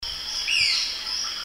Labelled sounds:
Naked-faced Barbet (Gymnobucco calvus)
- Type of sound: call
- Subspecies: calvus
- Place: Mount Kupe, Max's Trail, Nyasoso, Cameroon
- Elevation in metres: 1300
- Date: 2012-03-31